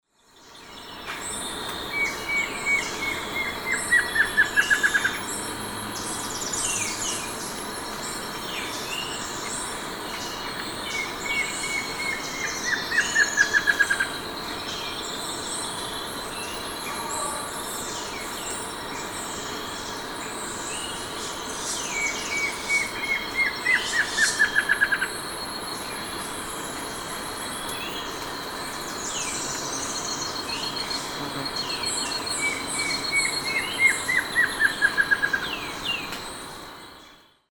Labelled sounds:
Plain Antvireo (Dysithamnus mentalis)
- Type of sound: song
- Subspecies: napensis
- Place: Napo: km 11.6 Narupa-Loreto road, Ecuador
- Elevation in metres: 1350